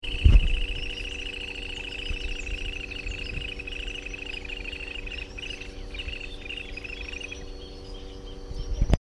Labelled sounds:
Russet-crowned Crake (Rufirallus viridis)
- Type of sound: call
- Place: Iporá, State of Goiás, Brazil
- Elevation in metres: 600
- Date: 2015-04-27 07:35
- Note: Recorded at Nascente Grota Seca Municipal Park